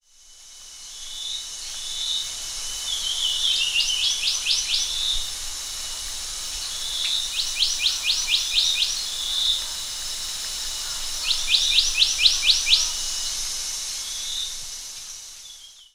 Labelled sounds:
Black-naped Monarch (Hypothymis azurea)
- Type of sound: song
- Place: Danum Valley, Sabah, Borneo, Malaysia
- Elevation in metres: 300